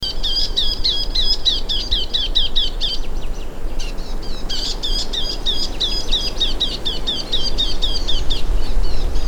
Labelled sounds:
Souimanga Sunbird (Cinnyris sovimanga)
- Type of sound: call
- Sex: male
- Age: adult
- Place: Cap D'Ambre, Madagascar
- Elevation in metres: 20
- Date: 2021-08-11 06:40